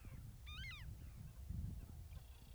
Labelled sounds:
Franklin's Gull (Leucophaeus pipixcan)
- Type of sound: call
- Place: Freezeout Lake, Teton County, Montana, United States
- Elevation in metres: 1100
- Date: 2021-05-29